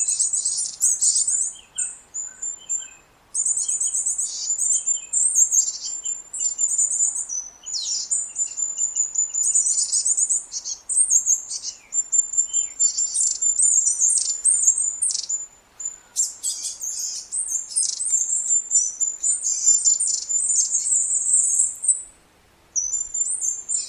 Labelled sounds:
Long-tailed Tit (Aegithalos caudatus)